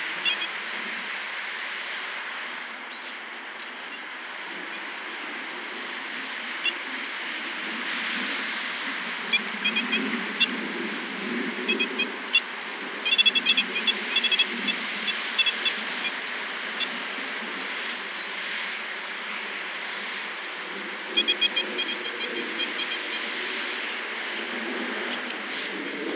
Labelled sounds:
Corsican Finch (Carduelis corsicana)
- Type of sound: call, flight call, various calls
- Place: Ersa, Haute-Corse, Corsica, France
- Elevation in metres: 0
- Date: 2019-04-14 07:00